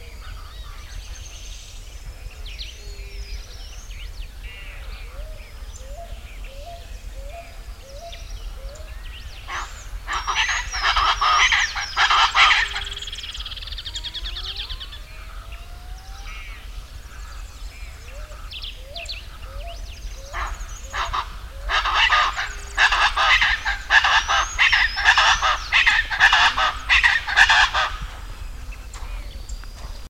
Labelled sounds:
Chaco Chachalaca (Ortalis canicollis)
- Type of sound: chorus